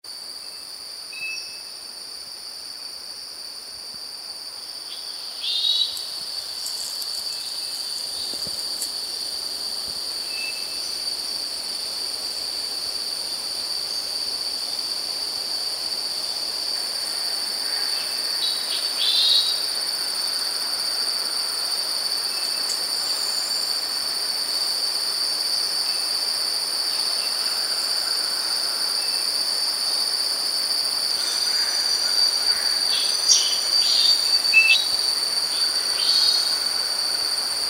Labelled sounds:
Whitehead's Spiderhunter (Arachnothera juliae)
- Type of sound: call
- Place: Mount Kinabalu, Silau Silau Trail, Sabah, Borneo, Malaysia
- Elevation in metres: 1700
- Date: 2009-08-14
- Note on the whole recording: Loads of cicadas and crickets this time of day